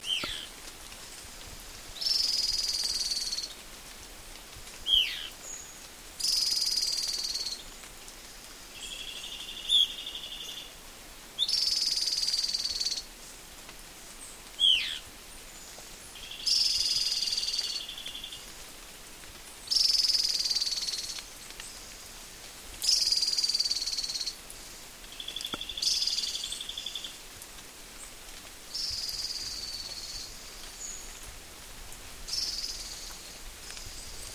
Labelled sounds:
Black-faced Antbird (Myrmoborus myotherinus)
- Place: La Macarena. Meta, Colombia
- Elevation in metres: 250
- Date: 2010-08-22 17:10